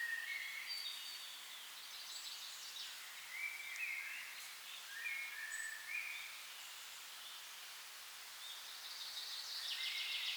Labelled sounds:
Red-breasted Flycatcher (Ficedula parva)
- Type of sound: song